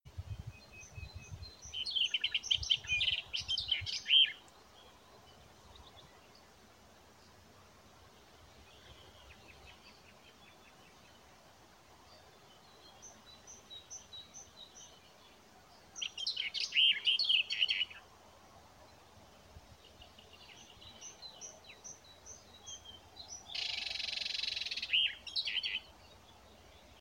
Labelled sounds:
Barred Warbler (Curruca nisoria)
- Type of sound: call, song
- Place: Kupina, Općina Oprisavci, Brodsko-posavska županija, Croatia
- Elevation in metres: 80
- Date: 2020-05-08 10:00
- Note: song plus a call at the end